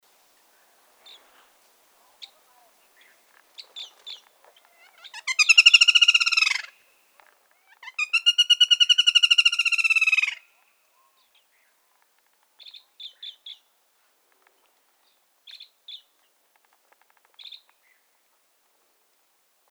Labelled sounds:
Black-rumped Flameback (Dinopium benghalense)
- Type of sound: song
- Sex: male
- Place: North of Siyana, Rajasthan, India
- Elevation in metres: 280
- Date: 2015-01-16 16:07